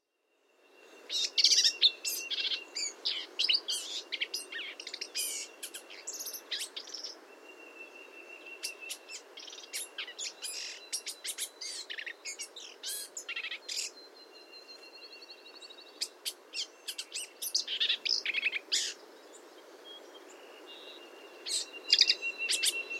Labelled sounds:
Black-capped Vireo (Vireo atricapilla)
- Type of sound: song
- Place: Kerr Wildlife Management Area, Kerr County, Texas, United States
- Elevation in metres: 650
- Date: 2008-03-27
- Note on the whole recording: Run-on song from a solo male, one of the first of its species to arrive on territory for the spring